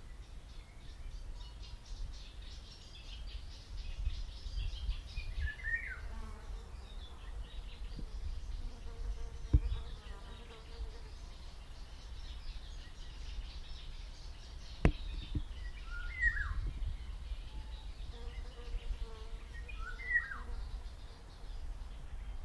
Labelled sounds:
Eurasian Golden Oriole (Oriolus oriolus)